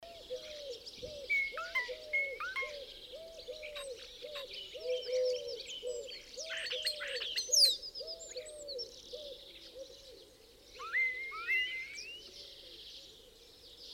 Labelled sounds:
Common Starling (Sturnus vulgaris)
- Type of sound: call
- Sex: female, male
- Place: Ryedale District (near Helperthorpe), North Yorkshire, England, United Kingdom
- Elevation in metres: 80
- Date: 2013-06-13 05:25
- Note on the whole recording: Starling flock soundscape ... small group ... whistlings,mutterings,chirrups ... parabolic ... not filtered